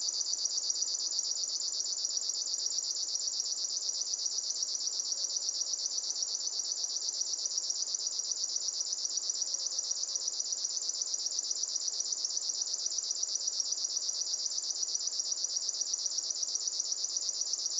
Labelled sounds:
River Warbler (Locustella fluviatilis)
- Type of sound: song